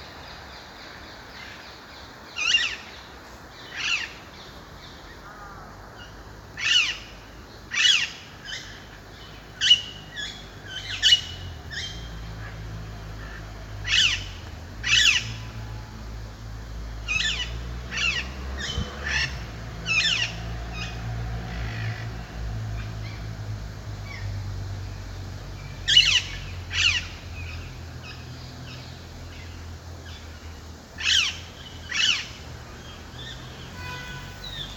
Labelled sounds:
Alexandrine Parakeet (Psittacula eupatria)
- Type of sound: call